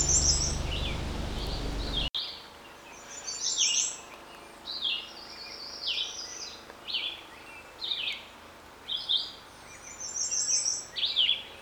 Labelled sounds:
American Redstart (Setophaga ruticilla)
- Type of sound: song